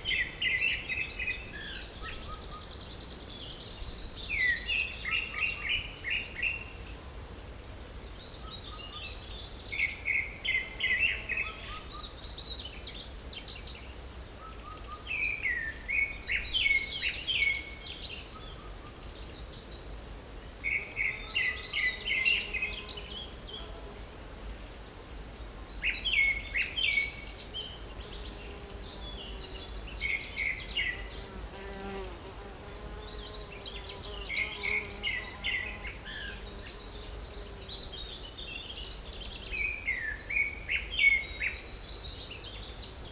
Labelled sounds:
Grey-backed Thrush (Turdus hortulorum)
- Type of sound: song